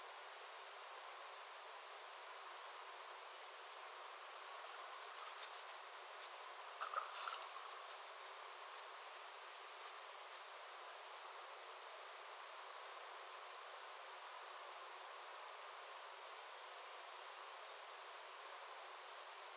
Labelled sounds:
Common Kingfisher (Alcedo atthis)
- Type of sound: flight call, song
- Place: Bobingen / Schwettinger -in Bayern, Germany
- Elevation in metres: 516
- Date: 2018-07-11